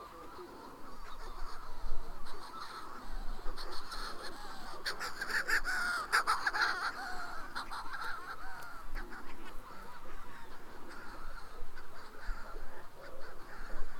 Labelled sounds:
Manx Shearwater (Puffinus puffinus)